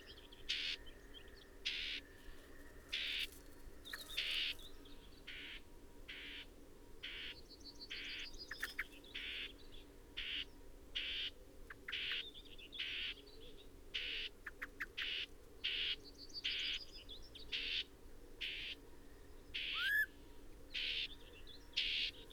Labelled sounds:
Common Blackbird (Turdus merula)